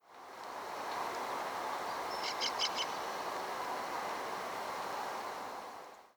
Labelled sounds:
Ring Ouzel (Turdus torquatus)
- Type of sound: nocturnal flight call
- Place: Tarnos, Landes, Nouvelle-Aquitaine, France
- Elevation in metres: 40
- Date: 2021-11-08 05:54